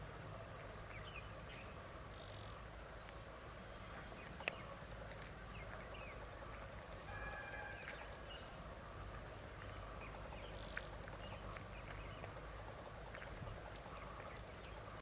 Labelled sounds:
Taiga Flycatcher (Ficedula albicilla)
- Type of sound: call
- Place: Durgapur, Government College, Durgapur, Bardhaman, West Bengal, India
- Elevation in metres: 100
- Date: 2014-02-13 14:49